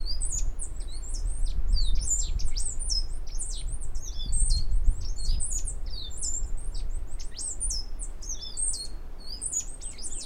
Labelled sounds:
Grey-browed Brushfinch (Arremon assimilis)
- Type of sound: call, duet
- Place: Floresta de la sabana, Cerros de Torca, La Calera, Cundinamarca, Colombia
- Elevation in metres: 3100
- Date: 2019-06-22 9:00